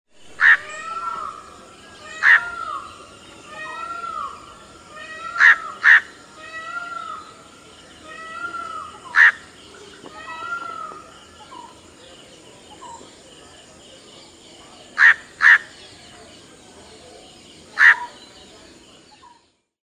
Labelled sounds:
House Crow (Corvus splendens)
- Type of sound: call
- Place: Tissamaharama area, Sri Lanka
- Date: 2016-03-28 7:00